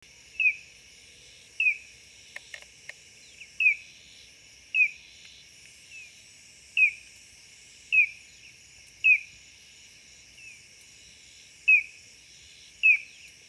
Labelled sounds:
Collared Crescentchest (Melanopareia torquata)
- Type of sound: song
- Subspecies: rufescens
- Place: Darcinópolis, Darcinópolis, Tocantins, Brazil
- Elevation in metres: 300
- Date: 2019-02-24 05:30
- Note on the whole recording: FCF 2659